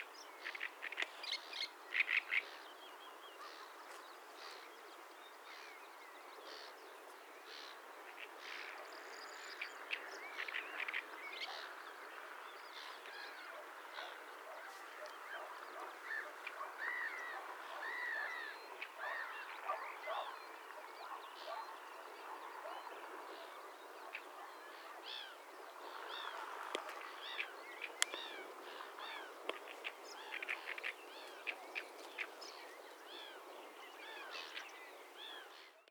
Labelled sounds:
Great Reed Warbler (Acrocephalus arundinaceus)